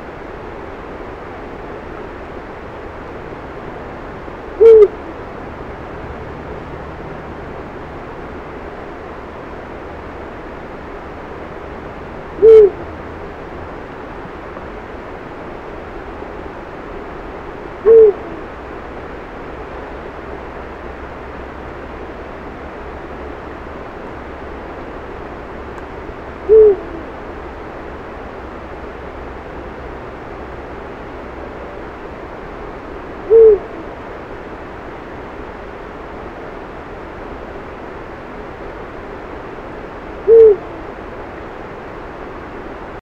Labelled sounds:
Eurasian Eagle-Owl (Bubo bubo)